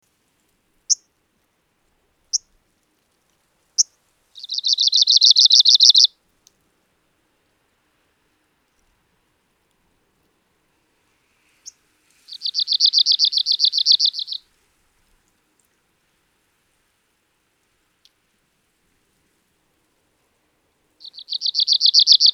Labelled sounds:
Arctic Warbler (Phylloscopus borealis)
- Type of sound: call, song
- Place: Phelan Creek, Valdez-Cordova Borough, Alaska, United States
- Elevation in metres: 950
- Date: 2013-06-09 22:00
- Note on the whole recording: song and calls from the same bird as in XC140995, in response to playback